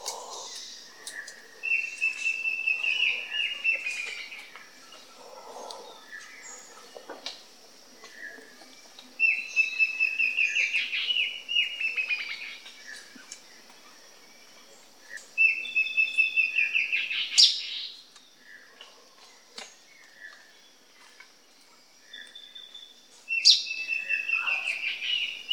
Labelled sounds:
Manicore Warbling Antbird (Hypocnemis rondoni)
- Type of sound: song